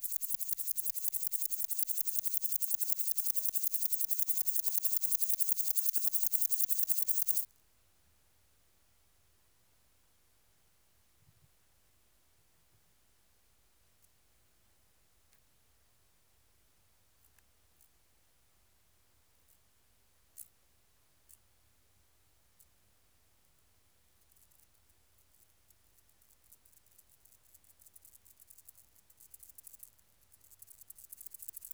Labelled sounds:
Chorthippus apricarius
- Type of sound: courtship song